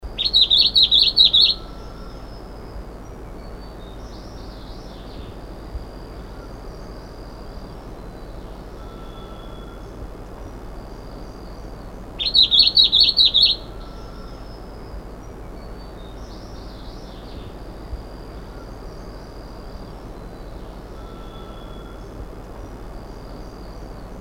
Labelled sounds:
Rufous-throated Wren-Babbler (Spelaeornis caudatus)
- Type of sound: song
- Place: Lingmethang, Mongar, Bhutan
- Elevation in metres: 1800
- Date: 2020-04-27 08:00